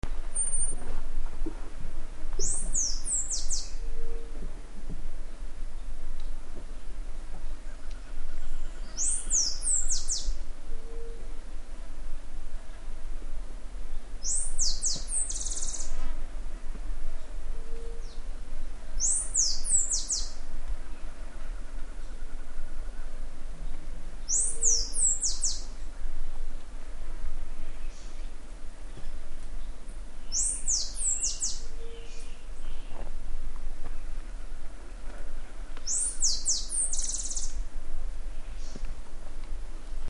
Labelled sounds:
Black-capped Sparrow (Arremon abeillei)
- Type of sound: song
- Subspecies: abeillei
- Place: La Ceiba Reserve, 10km N Zapotillo, Loja, Ecuador
- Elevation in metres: 200
- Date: 2008-02-28 12:15